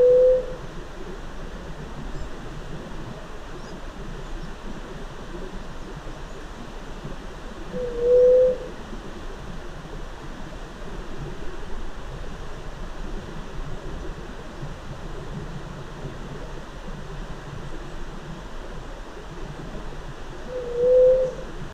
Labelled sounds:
White-tipped Dove (Leptotila verreauxi)
- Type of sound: song